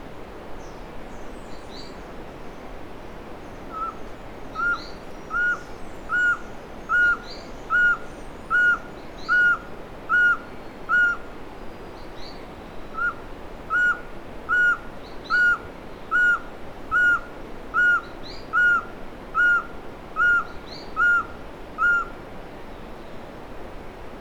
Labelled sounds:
Yungas Pygmy Owl (Glaucidium bolivianum)
- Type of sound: song